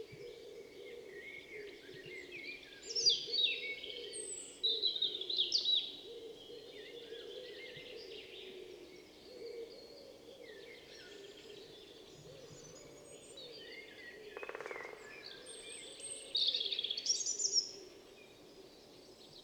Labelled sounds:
Great Spotted Woodpecker (Dendrocopos major)
- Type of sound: drumming